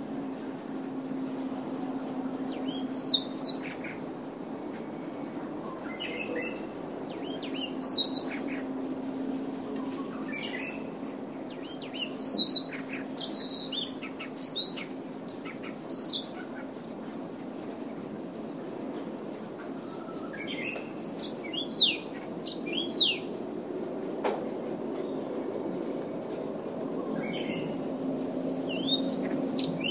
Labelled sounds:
Siberian Rubythroat (Calliope calliope)
- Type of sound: song